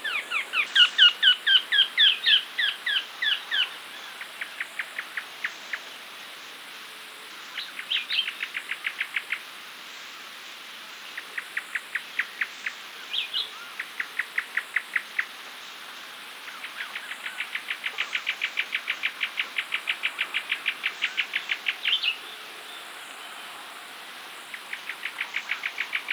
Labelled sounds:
Serra Antwren (Formicivora serrana)